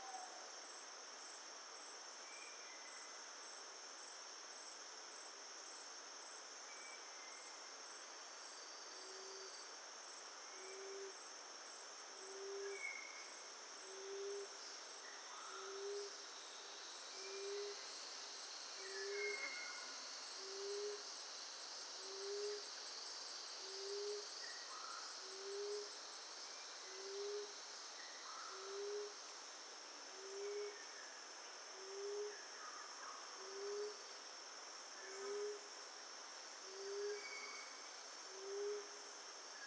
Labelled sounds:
Common Emerald Dove (Chalcophaps indica)
- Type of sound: call